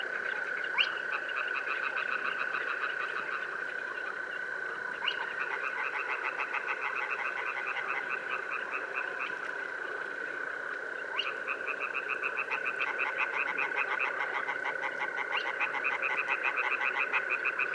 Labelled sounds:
Spotted Crake (Porzana porzana)
- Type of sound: song
- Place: Cudrefin, Broye-Vully, Vaud, Switzerland
- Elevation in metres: 420
- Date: 2016-05-07 21:30
- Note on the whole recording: most probably same bird as XC315449